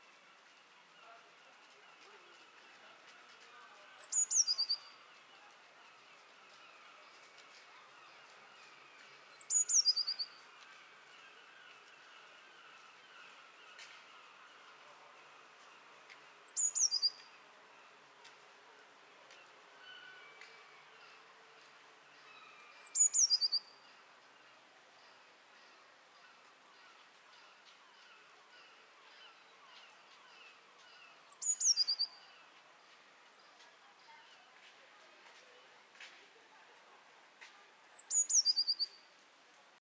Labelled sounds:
Eurasian Blue Tit (Cyanistes caeruleus)
- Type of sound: song